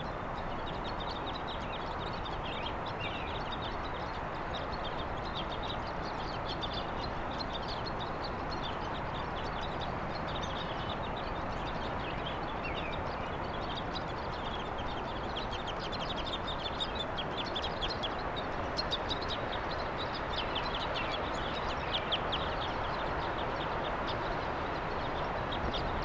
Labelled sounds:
Red Crossbill (Loxia curvirostra)
- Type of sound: call